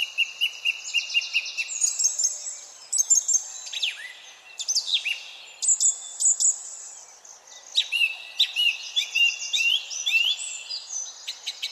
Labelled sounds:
Song Thrush (Turdus philomelos)
- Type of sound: song